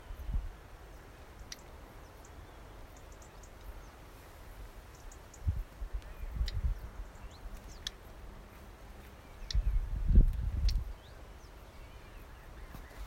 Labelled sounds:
Common Redstart (Phoenicurus phoenicurus)
- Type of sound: call
- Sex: male
- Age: juvenile
- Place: OTTENBY, Mörbylånga Municipality, Kalmar län, Sweden
- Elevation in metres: 0
- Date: 2020-09-16 16:30
- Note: Hybrid Redstart X Black redstart